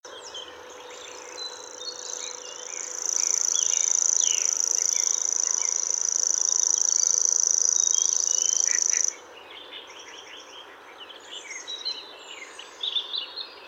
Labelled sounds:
Common Grasshopper Warbler (Locustella naevia)
- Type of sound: song
- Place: Geel, Antwerpen, Vlaanderen, Belgium
- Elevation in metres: 20
- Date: 2020-05-03 21:35